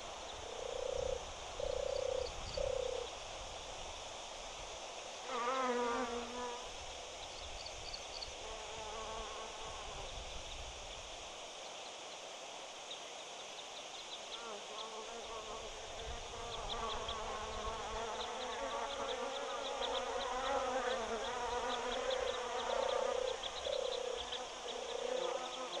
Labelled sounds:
European Turtle Dove (Streptopelia turtur)
- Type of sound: song